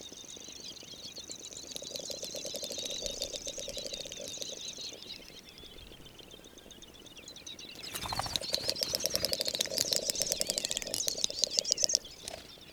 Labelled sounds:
Great Snipe (Gallinago media)
- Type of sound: song